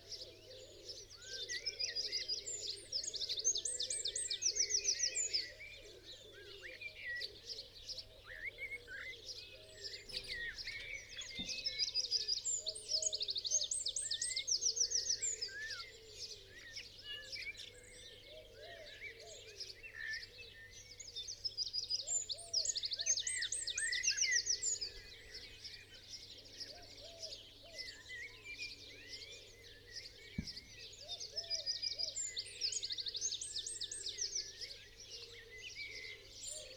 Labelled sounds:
Common Blackbird (Turdus merula)
- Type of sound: song